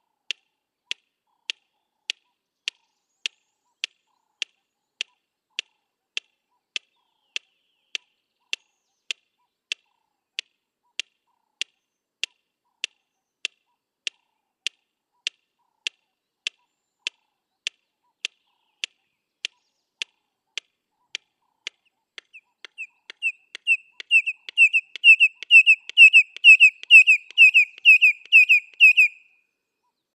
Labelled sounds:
Red-crested Korhaan (Lophotis ruficrista)
- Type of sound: song
- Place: Kruger NP, South Africa